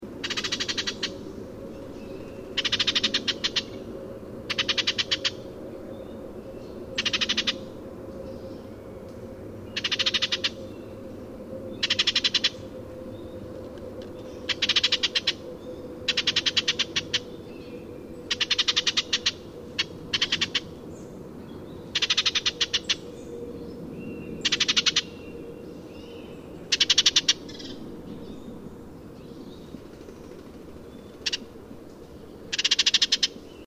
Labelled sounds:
Melodious Warbler (Hippolais polyglotta)
- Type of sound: call
- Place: El Bages (near Rajadell), Barcelona, Catalunya, Spain
- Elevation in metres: 320
- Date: 2016-08-03 08:36